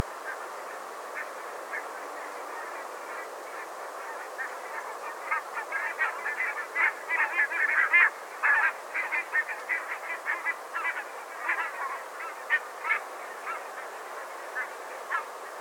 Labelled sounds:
Barnacle Goose (Branta leucopsis)
- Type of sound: flight call
- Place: Maarn, Utrechtse Heuvelrug, Utrecht, Netherlands
- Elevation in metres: 10
- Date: 2018-04-23 02:30